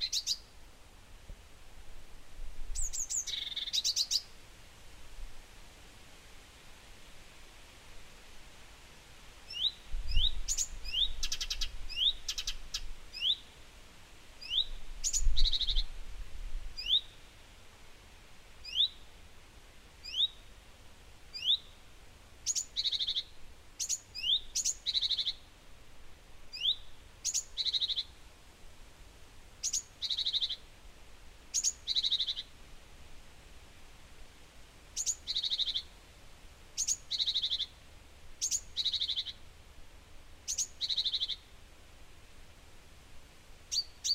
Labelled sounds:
Blyth's Reed Warbler (Acrocephalus dumetorum)
- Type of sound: song